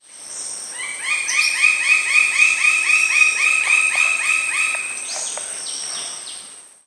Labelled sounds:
Lineated Woodpecker (Dryocopus lineatus)
- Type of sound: call
- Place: Roura, Beauséjour, French Guiana
- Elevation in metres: 110
- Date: 2019-09-28 15:00